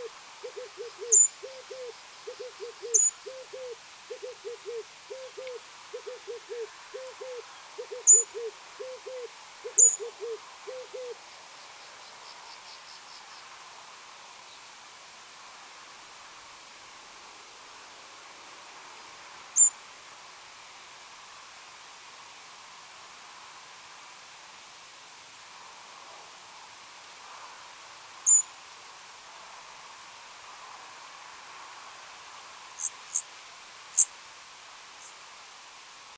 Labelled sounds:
Yellow Bishop (Euplectes capensis)
- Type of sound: call